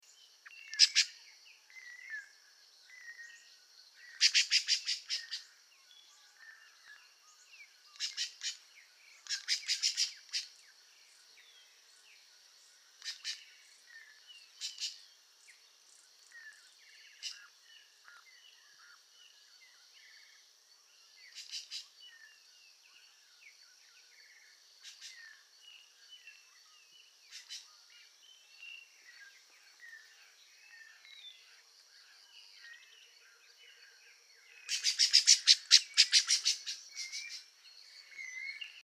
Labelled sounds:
Pale-breasted Thrush (Turdus leucomelas)
- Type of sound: call
- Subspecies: leucomelas
- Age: adult
- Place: Barba Azul Nature Reserve, Beni, Bolivia
- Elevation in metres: 150
- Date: 2021-11-18 05:38